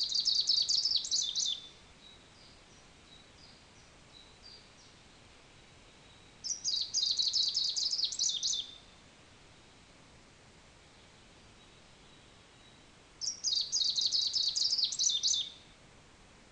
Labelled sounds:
Greenish Warbler (Phylloscopus trochiloides)
- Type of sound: song